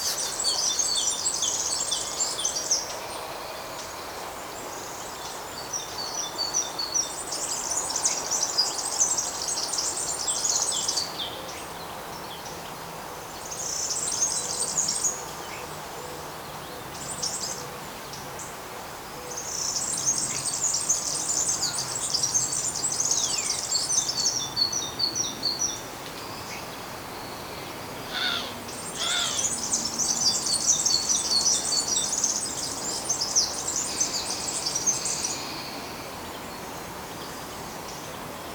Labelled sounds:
European Serin (Serinus serinus)
- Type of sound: call, song
- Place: Vila Nova de Cacela (near Tavira), Vila Real de Santo António, Faro, Portugal
- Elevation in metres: 0
- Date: 2019-02-04 17:31